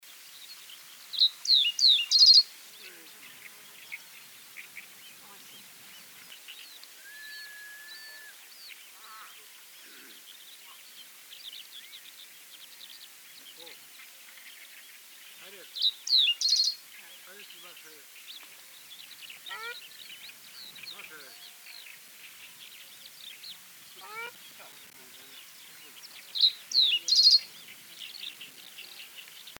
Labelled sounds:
Common Reed Bunting (Emberiza schoeniclus)
- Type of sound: song
- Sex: male
- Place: Elsen Tasarkhai wetland, Tariat, Arkhangai, Mongolia
- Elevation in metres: 2100
- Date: 2018-06-17 14:19